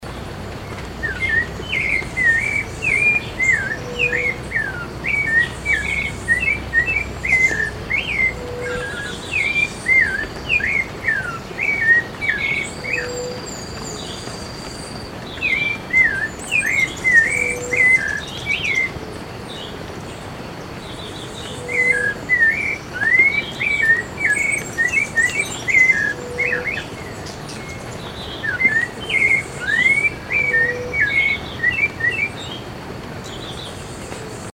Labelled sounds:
Ecuadorian Thrush (Turdus maculirostris)
- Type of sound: song
- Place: Pichincha: Mindo, Ecuador
- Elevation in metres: 1270
- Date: 2023-10-29 06:16
- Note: Gardens in village surrounded by humid forest